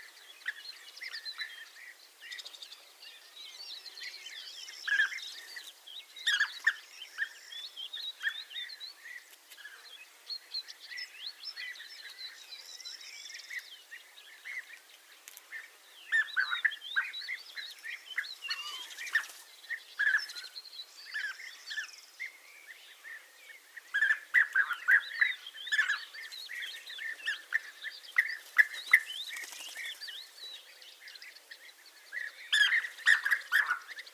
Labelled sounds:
European Bee-eater (Merops apiaster)